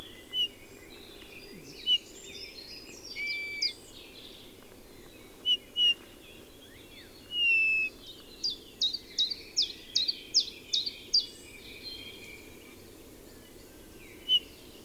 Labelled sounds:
Eurasian Bullfinch (Pyrrhula pyrrhula)
- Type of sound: call, song
- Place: Arrondissement de Mons (near Mons), Hainaut, Wallonia, Belgium
- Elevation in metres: 70
- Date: 2021-06-21 21:30